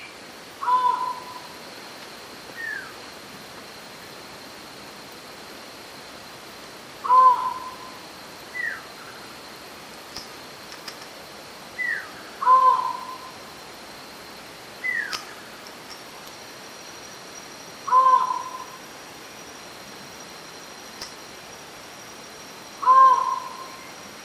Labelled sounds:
Collared Forest Falcon (Micrastur semitorquatus)
- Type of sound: call, song
- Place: Nerópolis, Goiás-Fundação Paulo de Tarso, Brazil
- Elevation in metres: 850
- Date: 2020-06-05 6:11